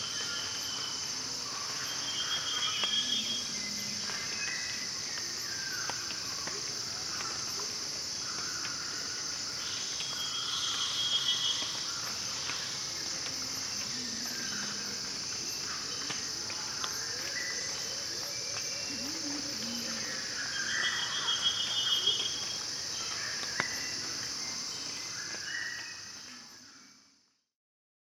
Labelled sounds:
Frilled Monarch (Arses telescopthalmus)
- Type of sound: song